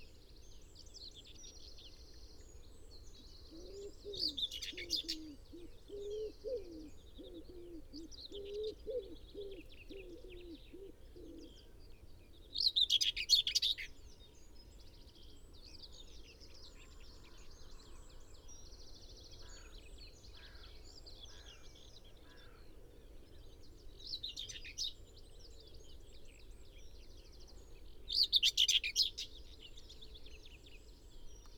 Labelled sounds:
Common Whitethroat (Curruca communis)
- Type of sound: song